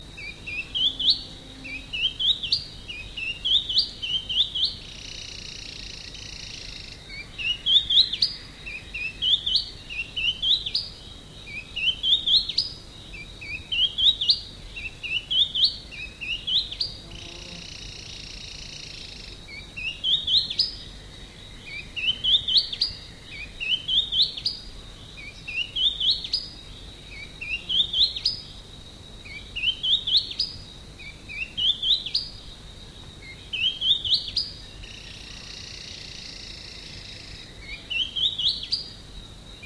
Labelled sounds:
Grey-throated Leaftosser (Sclerurus albigularis)
- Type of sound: song
- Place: Rio Ipiri-Santa Elena confluence (Altamachi), Cochabamba Department, Bolivia
- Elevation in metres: 830
- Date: 2004-09-25 07:03
- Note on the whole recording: One bird in understory of semi-humid foothill forest. Very excited response to playback of (and same bird as in) XC124101